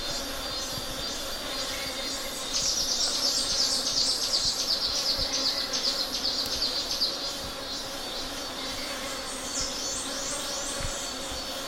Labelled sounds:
Orange-bellied Antwren (Terenura sicki)
- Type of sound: song
- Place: RPPN Frei Caneca, Jaqueira, Pernambuco, Brazil
- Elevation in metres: 700
- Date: 2012-11-17 10:30
- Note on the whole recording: from canopy of lightly-disturbed forest